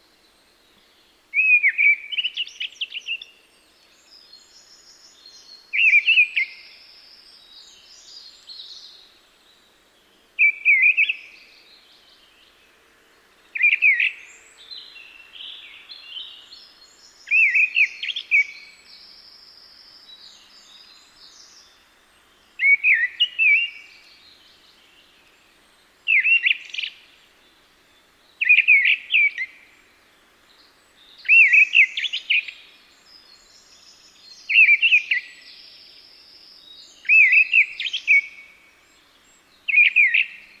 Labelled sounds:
Mistle Thrush (Turdus viscivorus)
- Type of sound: song